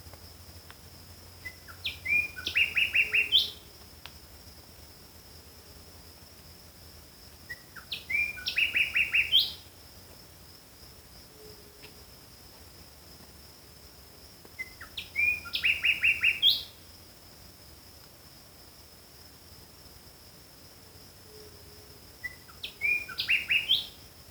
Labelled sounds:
Sinaloa Wren (Thryophilus sinaloa)
- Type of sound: song
- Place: Cosalá, Cosalá, Sinaloa, Mexico
- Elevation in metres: 460
- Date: 2019-09-06 08:00
- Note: MOTO g5Plus y app RecForge II